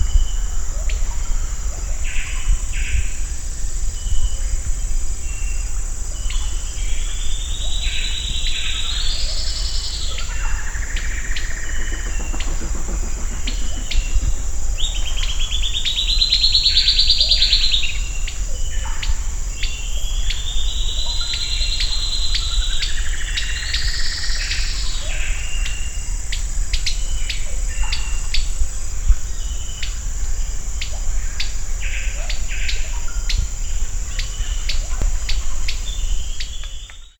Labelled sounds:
Silvered Antbird (Sclateria naevia)